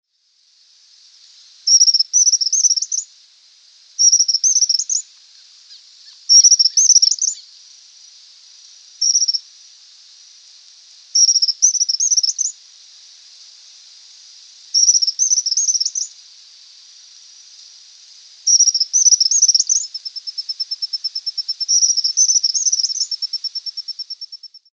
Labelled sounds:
Tropical Kingbird (Tyrannus melancholicus)
- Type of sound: song
- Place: San Javier, Santa Fe, Argentina
- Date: 2007-03-24